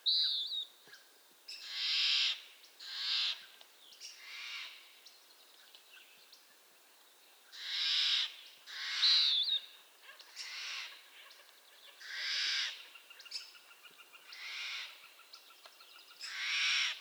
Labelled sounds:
Steller's Jay (Cyanocitta stelleri)
- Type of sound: call